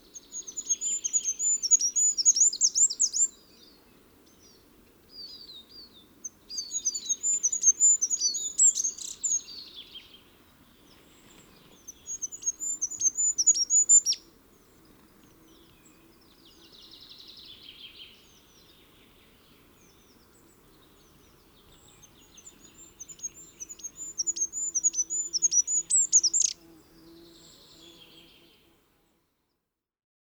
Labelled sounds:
Goldcrest (Regulus regulus)
- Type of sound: song